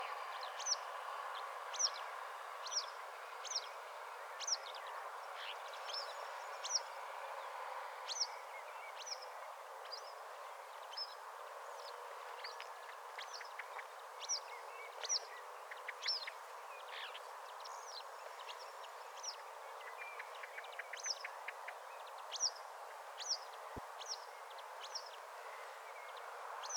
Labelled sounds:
Western Yellow Wagtail (Motacilla flava)
- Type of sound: call
- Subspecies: flavissima
- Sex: male
- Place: Corbreuse, Essonne, Île-de-France, France
- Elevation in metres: 160
- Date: 2015-05-08 18:30